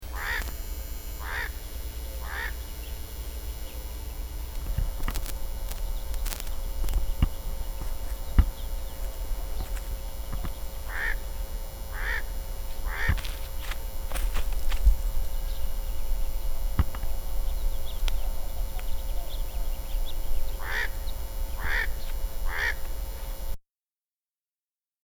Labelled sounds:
Chihuahuan Raven (Corvus cryptoleucus)
- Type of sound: call
- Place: Los gonzales, San Miguel Allende mexico, Mexico
- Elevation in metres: 1200
- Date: 2010-11-22